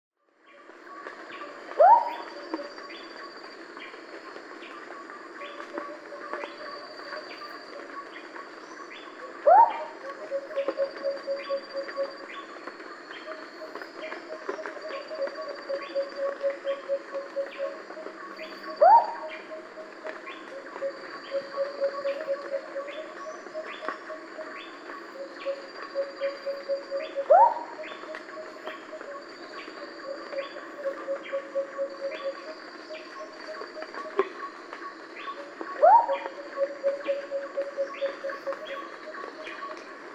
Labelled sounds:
Sunda Scops Owl (Otus lempiji)
- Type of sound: song
- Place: Klias Forest Reserve, Sabah, Borneo, Malaysia
- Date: 2017-02-01 06:00